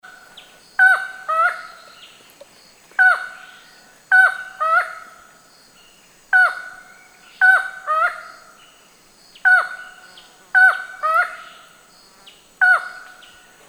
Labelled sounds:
Cryptic Forest Falcon (Micrastur mintoni)
- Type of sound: canto
- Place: Trilha Mata da Lagoa - Carajás, Parauapebas-PA, Pará, Brazil
- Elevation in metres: 680
- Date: 2017-04-05 16:50